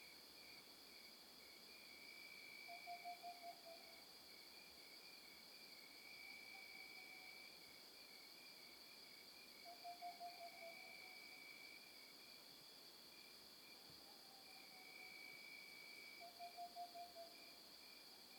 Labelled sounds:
Whiskered Screech Owl (Megascops trichopsis)
- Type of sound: duet
- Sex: female, male
- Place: San Simon, Cochise County, Arizona, United States
- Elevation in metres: 1600
- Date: 2021-07-31 08:30
- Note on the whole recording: Pair dueting near a known nesting cavity from previous years